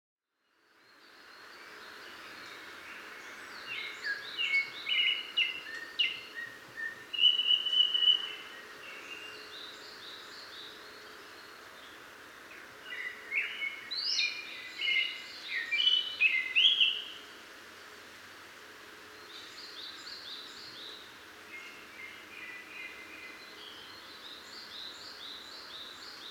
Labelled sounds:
Japanese Thrush (Turdus cardis)
- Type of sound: song
- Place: Karuizawa forest, Nagano Prefecture, Japan
- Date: 2015-05-18 16:00